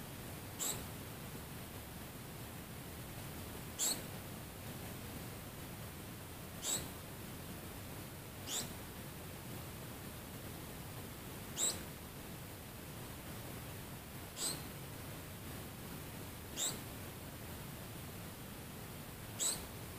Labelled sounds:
Black-cheeked Gnateater (Conopophaga melanops)
- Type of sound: call